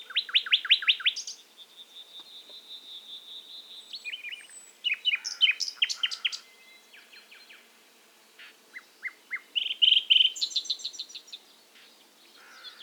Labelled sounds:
Common Nightingale (Luscinia megarhynchos)
- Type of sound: song